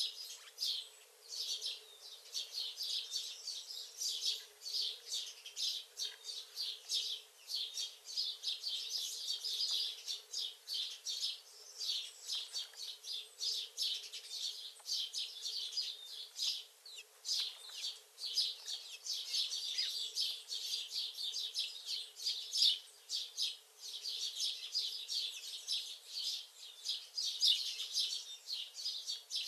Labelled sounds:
House Sparrow (Passer domesticus)